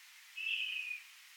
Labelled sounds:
Water Rail (Rallus aquaticus)
- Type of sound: nocturnal flight call
- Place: Växjö, Växjö Municipality, Kronobergs län, Sweden
- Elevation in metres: 180
- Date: 2023-04-23 23:00